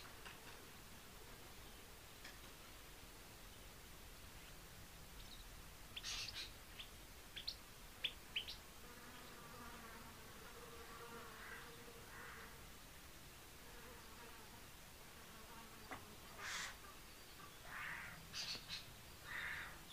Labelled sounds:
Lesser Kestrel (Falco naumanni)